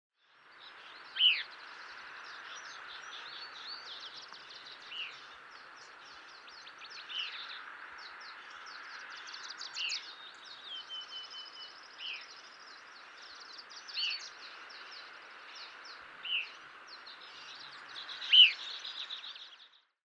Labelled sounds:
Grey-cheeked Thrush (Catharus minimus)
- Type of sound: call
- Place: Teller road, Nome, Alaska, United States
- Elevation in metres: 10
- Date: 2016-06-01 07:00